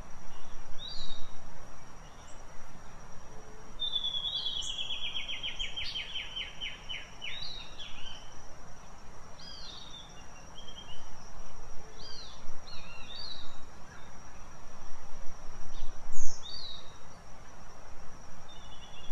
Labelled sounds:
White-bellied Antbird (Myrmeciza longipes)
- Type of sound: song